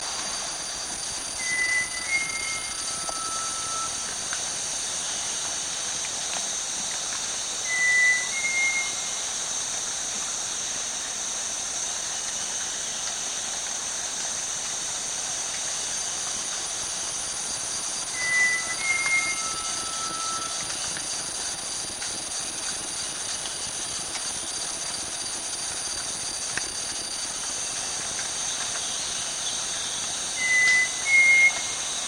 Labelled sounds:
Bornean Wren-Babbler (Ptilocichla leucogrammica)
- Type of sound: song
- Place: Sabah, Malaysia
- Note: Previously published on AVoCet as AV5566. Certainty: 100%. ID determined by: not specifically indicated; recordist normally sees birds recorded and indicates if any question; excellent match to XC cuts. GPS: very rough estimate from Google Earth